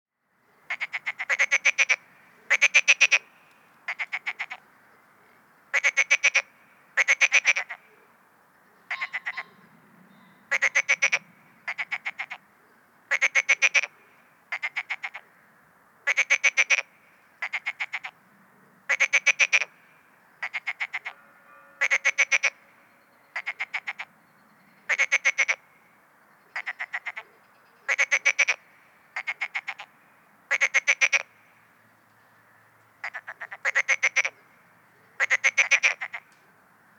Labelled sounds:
Marsh Frog (Pelophylax ridibundus)
- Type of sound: advertisement call
- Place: Saint-Marcel-Campes, Tarn, Occitanie, France
- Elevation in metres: 170
- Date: 2024-03-23 21:30
- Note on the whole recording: Same individual as XC884119. High-pass filtered. mixpre3 + mkh8070